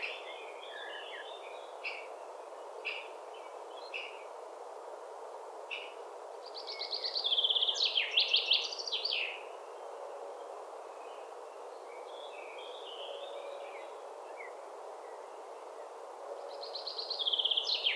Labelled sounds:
Common Chaffinch (Fringilla coelebs)
- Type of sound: song